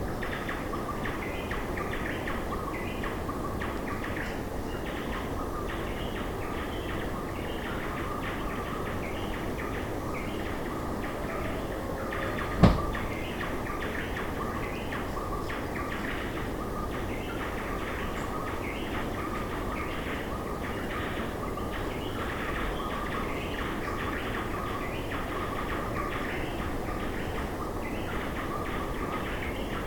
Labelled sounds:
Chowchilla (Orthonyx spaldingii)
- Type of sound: dawn song